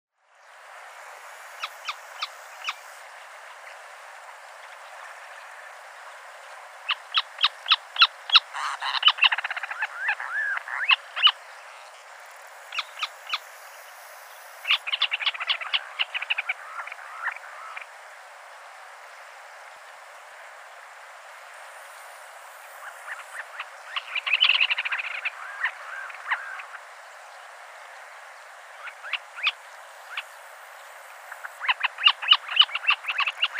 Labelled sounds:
Semipalmated Plover (Charadrius semipalmatus)
- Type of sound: call
- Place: Biolab Road, Canaveral National Seashore, Brevard County, Florida, United States
- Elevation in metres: 0
- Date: 2013-08-17 12:03
- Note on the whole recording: some aggressive posturing toward other Semipalmated Plovers